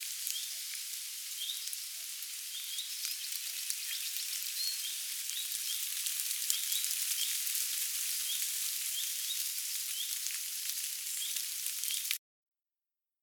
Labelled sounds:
Common Redstart (Phoenicurus phoenicurus)
- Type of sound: call
- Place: Acres Down, New Forest, Hampshire, England, United Kingdom
- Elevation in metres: 60
- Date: 2020-06-14 09:35
- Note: High pass filter and amplify used to edit the recording. Recorded with a Tascam DR-05X recorder